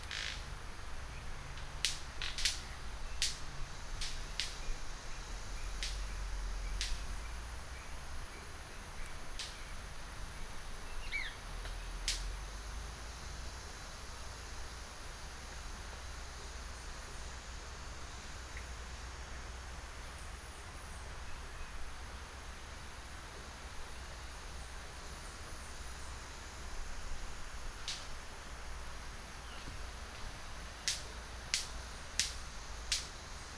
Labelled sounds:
Golden-collared Manakin (Manacus vitellinus)